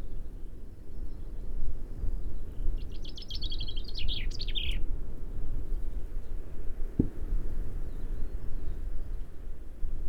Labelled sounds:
Common Chaffinch (Fringilla coelebs)
- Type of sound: song